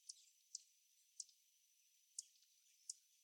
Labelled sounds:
White-necked Jacobin (Florisuga mellivora)
- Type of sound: call
- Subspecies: mellivora
- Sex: male
- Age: adult
- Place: Mindo, Cantón San Miguel de Los Bancos, Pichincha, Ecuador
- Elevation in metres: 1500
- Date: 2023-10-03 09:00
- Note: at feeder; while hovering/feeding